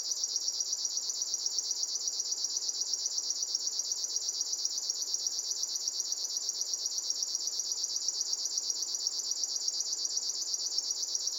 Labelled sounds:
River Warbler (Locustella fluviatilis)
- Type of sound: song